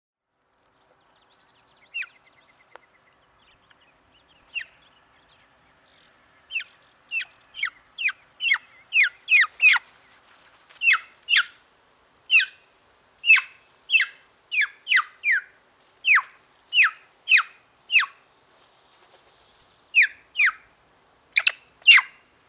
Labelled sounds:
Black-throated Magpie-Jay (Calocitta colliei)
- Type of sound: call, flight call
- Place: Monument Rd and nearby trails, Tijuana River Valley, San Diego, California, United States
- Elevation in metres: 10
- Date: 2019-06-26 09:10
- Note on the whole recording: three in a tree, one flew over my head at beginning of recording, Black-throated Magpie-Jays have been at and bred in the area for years